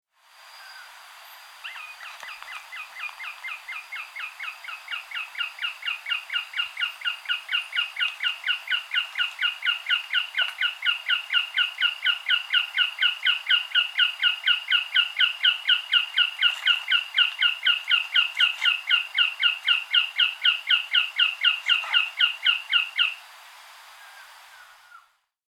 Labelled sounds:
Magdalena Tapaculo (Scytalopus rodriguezi)
- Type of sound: song
- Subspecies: yariguiorum
- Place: RNA Reinita Cielo Azul, San Vicente de Chucurí, Santander, Colombia, 1900m, N
- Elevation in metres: 1900
- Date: 2011-01-31 10:00